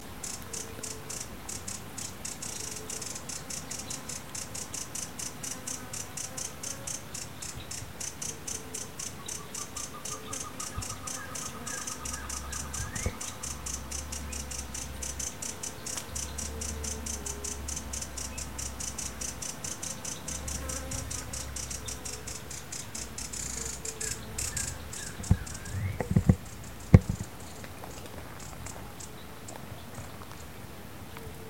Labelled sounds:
Amazilia Hummingbird (Amazilis amazilia)
- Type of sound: alarm calling
- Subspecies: dumerilii
- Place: La Mesa, Pinas, El Oro Province., Ecuador
- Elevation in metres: 1000
- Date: 2012-05-02 11:20
- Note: Responding to Peruvian Pygmy-Owl call (mobbing)